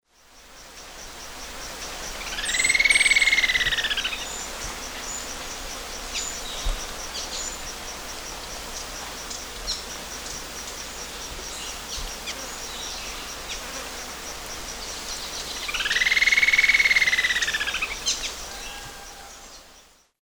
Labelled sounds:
Olivaceous Woodcreeper (Sittasomus griseicapillus)
- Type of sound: song
- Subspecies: aequatorialis
- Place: Los Ríos: Jauneche, Ecuador
- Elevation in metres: 70
- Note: Moore et al. 2013: Bird Sounds of Ecuador DVD. Intervals shortened to less than half